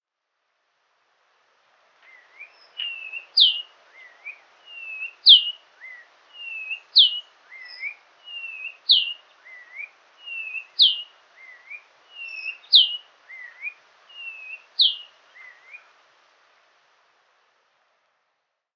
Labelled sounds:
Oriole Warbler (Hypergerus atriceps)
- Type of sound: song
- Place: Serrekunda, Kanifing Municipal Council, Banjul, Gambia
- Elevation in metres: 0
- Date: 2018-10-17 16:54